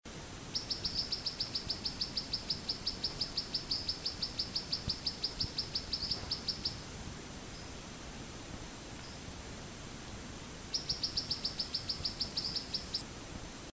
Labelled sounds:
Northern Tufted Flycatcher (Mitrephanes phaeocercus)
- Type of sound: call
- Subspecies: berlepschi
- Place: 20km NNE Pedro Vicente Maldonado, Imbabura, Ecuador
- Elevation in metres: 500
- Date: 1997-07-14 15:20